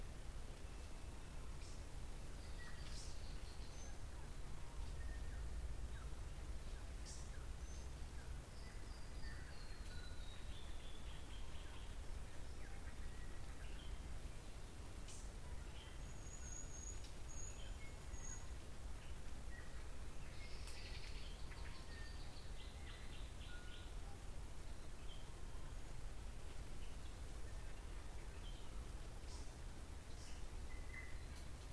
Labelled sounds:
Stitchbird (Notiomystis cincta)
- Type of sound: call
- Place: Rotokare Scenic Reserve (near Rawhitiroa), South Taranaki District, Taranaki, New Zealand
- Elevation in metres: 190
- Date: 2017-05-02 15:30